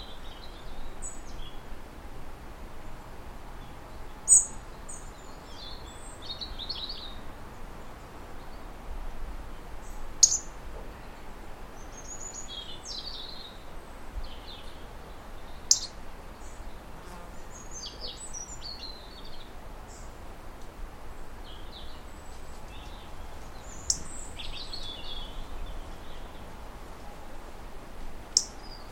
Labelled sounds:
European Robin (Erithacus rubecula)